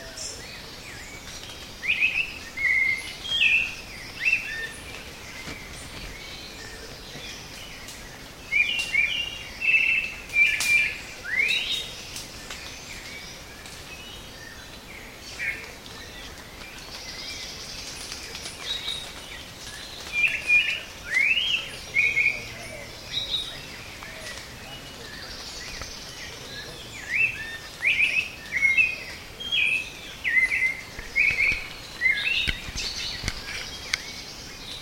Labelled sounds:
White-throated Thrush (Turdus assimilis)
- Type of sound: song